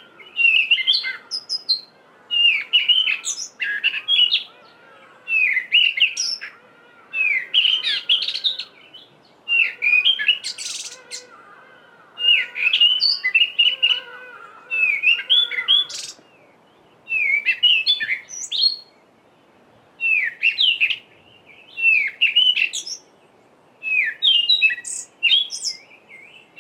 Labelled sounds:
Cape Robin-Chat (Cossypha caffra)
- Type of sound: dawn song